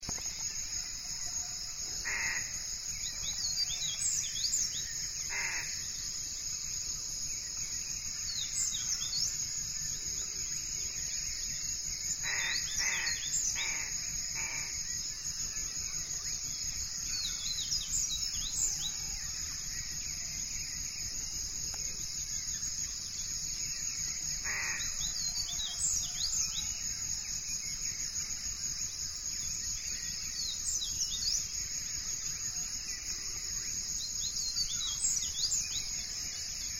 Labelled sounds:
Slender-billed Crow (Corvus enca)
- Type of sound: call
- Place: north-east of Kawalu, Peleng (site 2), Indonesia
- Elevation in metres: 50
- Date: 2011-06-26 05:50
- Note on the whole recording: at least two birds